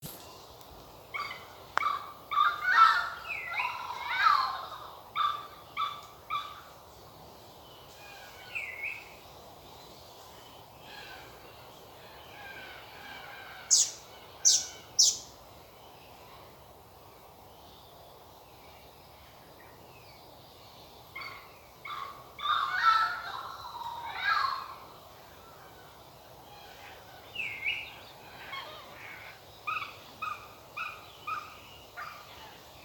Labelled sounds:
Orange-footed Scrubfowl (Megapodius reinwardt)
- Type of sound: duet
- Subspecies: tumulus
- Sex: female, male
- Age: adult
- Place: Moth Block (Casuarina Coastal Reserve Land Care Group) (near Tiwi), Darwin Municipality, Northern Territory, Australia
- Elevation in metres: 10
- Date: 2021-11-20 07:45
- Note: territorial duet in distance; in monsoon forest; (unsure of three notes at 0:17, perhaps Brown Honeyeater)